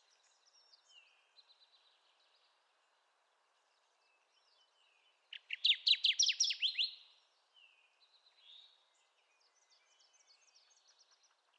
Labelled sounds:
Kirtland's Warbler (Setophaga kirtlandii)
- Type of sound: song